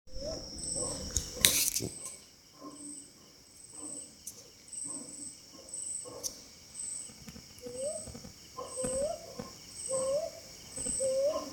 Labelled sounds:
Brown Hawk-Owl (Ninox scutulata)
- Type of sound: call
- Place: Elookkara Ferry Junction Bus Stop (near Aluva), Ernakulam, Kerala, India
- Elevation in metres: 10
- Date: 2015-02-24 02:40
- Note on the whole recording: After my duty, I am reaching home at around 2:35 am and I heard this owls call, then I recorded... Heard two calls one from very near to me and other is some far distance, you can hear it from this record